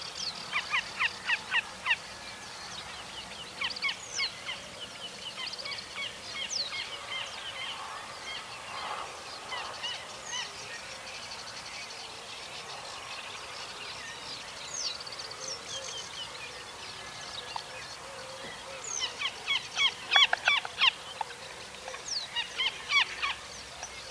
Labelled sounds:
Western Marsh Harrier (Circus aeruginosus)
- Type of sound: call
- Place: Carentan les Marais, Manche, Normandie, France
- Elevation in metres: 0
- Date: 2018-04-26 06:51
- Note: Zoom H6 and Sennheiser ME66. Loading a White Stork foraging on the ground